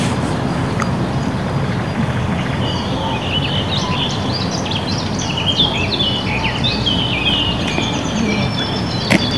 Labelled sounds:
Eurasian Blackcap (Sylvia atricapilla)
- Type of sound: song
- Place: Chusovskoye Urban Settlement, Gorod Chusovoy, Permskiy kray, Russian Federation
- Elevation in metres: 200
- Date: 2022-05-18 18:00
- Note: Temperate climate.The bird sang in the bushes